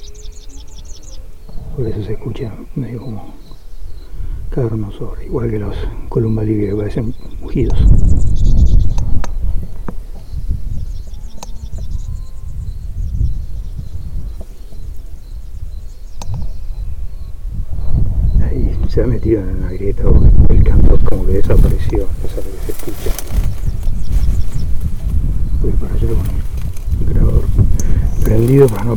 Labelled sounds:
Greater Yellow Finch (Sicalis auriventris)
- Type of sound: song